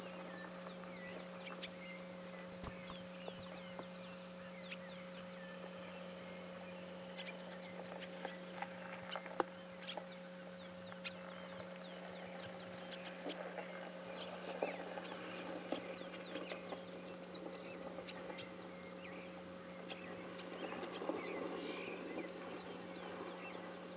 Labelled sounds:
Saffron-cowled Blackbird (Xanthopsar flavus)
- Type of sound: call
- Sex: female, male
- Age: adult
- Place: Ponte de madeira Bianco 5º (MB), São José dos Ausentes, Rio Grande do Sul, Brazil
- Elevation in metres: 1100
- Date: 2023-12-16 14:00